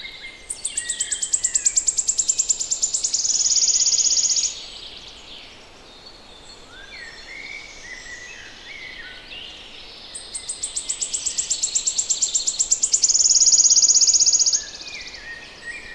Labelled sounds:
Wood Warbler (Phylloscopus sibilatrix)
- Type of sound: song